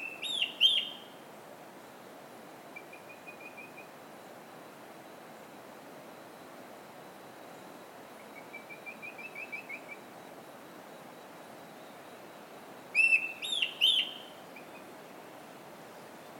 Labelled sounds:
Cundinamarca Antpitta (Grallaria kaestneri)
- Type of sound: song